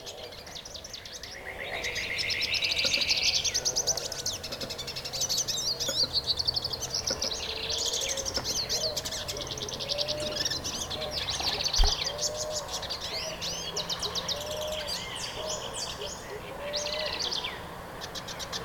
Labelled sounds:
Hooded Siskin (Spinus magellanicus)
- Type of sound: song
- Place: Mina Clavero, Córdoba, Argentina
- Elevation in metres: 900
- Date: 2021-10-10 06:46
- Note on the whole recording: Área urbana al sur de Mina Clavero